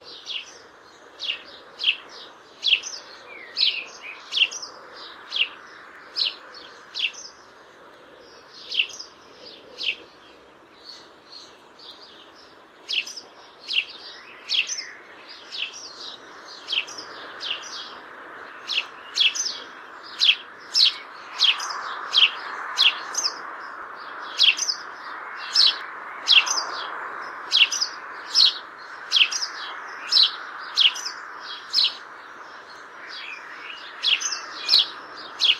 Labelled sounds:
House Sparrow (Passer domesticus)
- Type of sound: call
- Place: Moirans, France
- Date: 2000-04-21 6:30